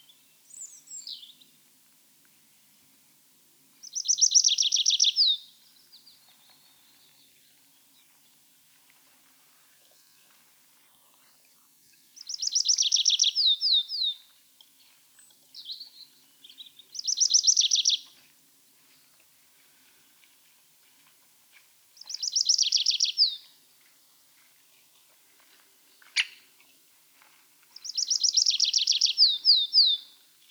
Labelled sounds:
Tree Pipit (Anthus trivialis)
- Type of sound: song